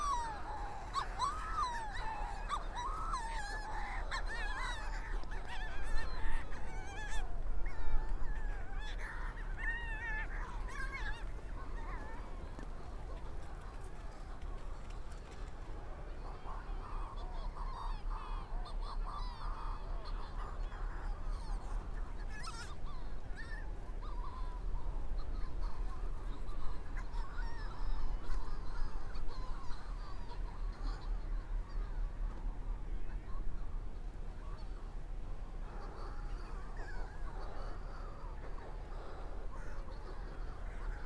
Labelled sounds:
Manx Shearwater (Puffinus puffinus)
- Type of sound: call
- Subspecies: puffinus
- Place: Marloes and St. Brides, Pembrokeshire, Wales, United Kingdom
- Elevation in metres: 30
- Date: 2016-05-20 23:34
- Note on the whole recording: Manx shearwater calls ... not filtered ... parabolic ... background noise ... occasional scuttlings in the undergrowth ... one or two beautiful calls ... the male giving the higher pitched call